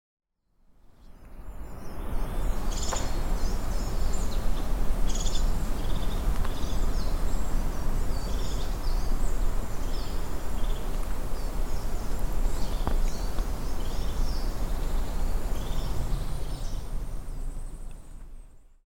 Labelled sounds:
European Crested Tit (Lophophanes cristatus)
- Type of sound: call
- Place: Dobřeň, Mělník District, Central Bohemian Region, Czech Republic
- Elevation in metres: 320
- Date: 2016-10-29 16:00